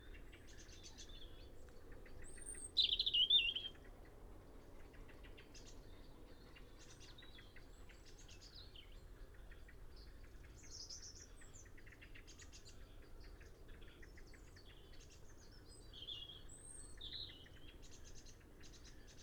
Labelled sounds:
European Robin (Erithacus rubecula)
- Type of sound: song
- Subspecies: melophilus
- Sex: male
- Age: adult
- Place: Ryedale District (near West Lutton), North Yorkshire, England, United Kingdom
- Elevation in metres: 90
- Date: 2010-10-10 06:53